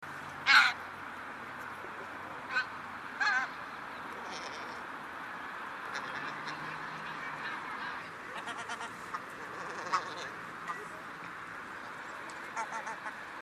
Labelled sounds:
Pink-footed Goose (Anser brachyrhynchus)
- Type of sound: call
- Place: Neckarwiese, Heidelberg, Baden-Württemberg, Germany
- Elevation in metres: 110
- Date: 2019-02-21 16:56